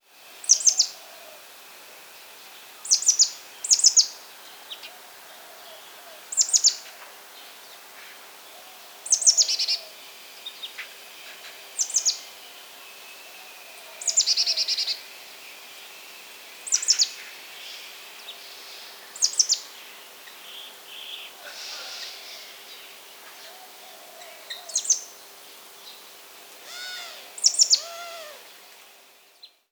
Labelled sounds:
Marsh Tit (Poecile palustris)
- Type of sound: call
- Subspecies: hellmayri
- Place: 槐树岭四号院, Beijing, China
- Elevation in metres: 50
- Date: 2023-04-02 09:23
- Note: call of a bird foraging while calling in an elm